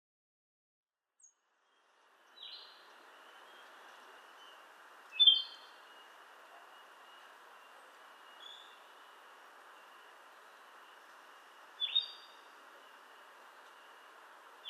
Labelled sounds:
Andean Solitaire (Myadestes ralloides)
- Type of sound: song
- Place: Reserva Natural Bellavista, Ambala, Ibagué, Tolima, Colombia
- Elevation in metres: 1700
- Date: 2017-07-28 08:35